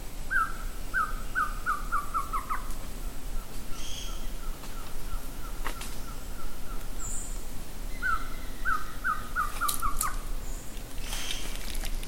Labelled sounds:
Blackish-grey Antshrike (Thamnophilus nigrocinereus)
- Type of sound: song
- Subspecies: cinereoniger
- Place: Anavilhanas, Amazonas, Brazil
- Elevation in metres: 30
- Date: 2017-09-10 09:20